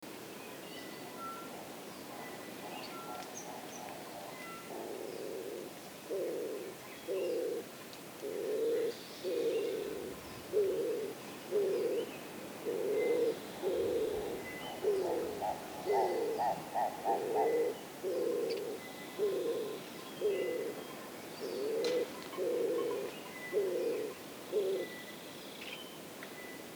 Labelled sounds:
Dusky Turtle Dove (Streptopelia lugens)
- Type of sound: song
- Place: Lembus Forest, Elgeyo-Marakwet County, Kenya
- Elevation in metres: 2750
- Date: 2020-03-11 06:30